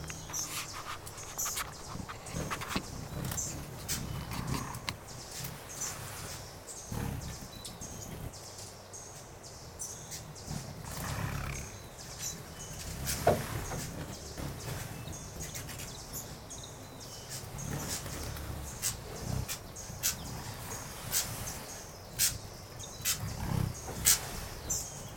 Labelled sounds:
Talamanca Hummingbird (Eugenes spectabilis)
- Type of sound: call
- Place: Savegre Valley, Costa Rica
- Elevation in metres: 1300
- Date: 2019-03-03 08:00